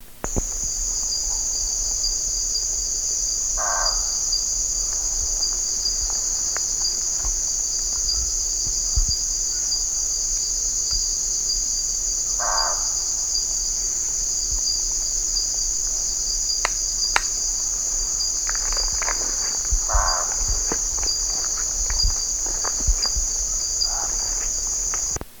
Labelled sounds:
Moluccan Scops Owl (Otus magicus)
- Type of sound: call
- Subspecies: albiventris
- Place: Kisol, Flores, Indonesia
- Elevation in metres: 150
- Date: 1997-08-13 20:00